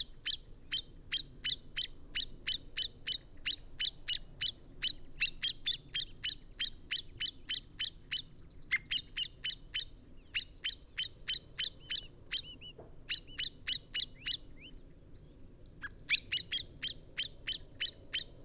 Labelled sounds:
Common Blackbird (Turdus merula)